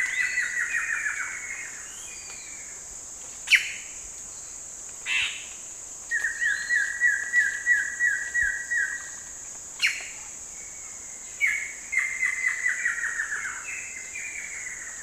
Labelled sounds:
Goeldi's Antbird (Percnostola goeldii)